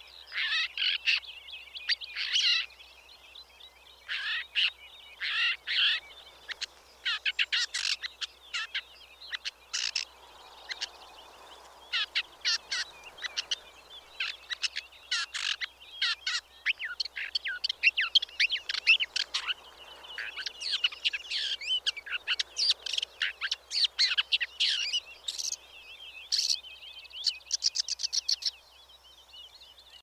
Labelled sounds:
Woodchat Shrike (Lanius senator)
- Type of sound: song